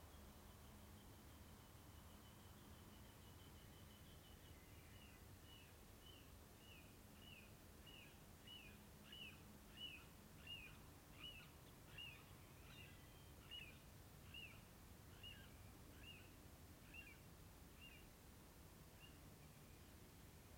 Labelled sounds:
Little Ringed Plover (Charadrius dubius)
- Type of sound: flight call, nocturnal flight call
- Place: Middelburg, Middelburg, Zeeland, Netherlands
- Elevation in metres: 0
- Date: 2020-06-12 4:20